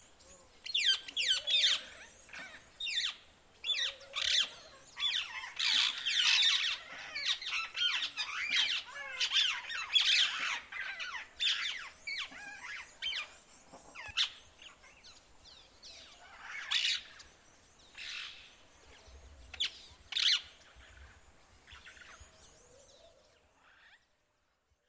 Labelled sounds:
Rose-ringed Parakeet (Psittacula krameri)
- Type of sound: call
- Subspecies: krameri
- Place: Île du Lamantin, Parc du W, Niger
- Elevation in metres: 180
- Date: 2018-12-11 17:30